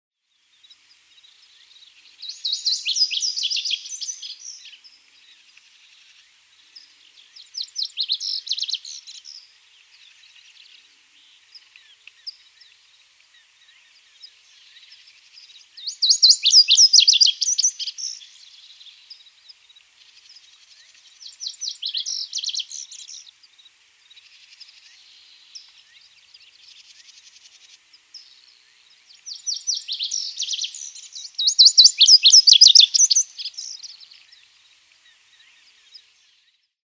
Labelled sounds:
Lazuli Bunting (Passerina amoena)
- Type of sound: song
- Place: Hollenbeck Canyon Trail, Jamul, San Diego County, California, United States
- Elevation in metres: 240
- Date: 2011-06-09 10:55